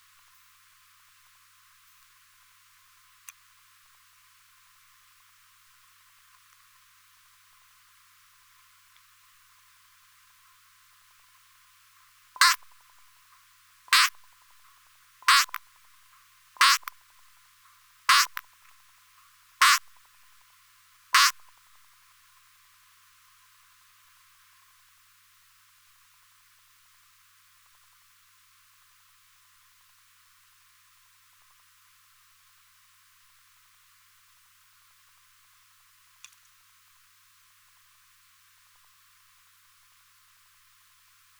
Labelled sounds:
More-modest Plump Bush-cricket (Isophya modestior)
- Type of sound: calling song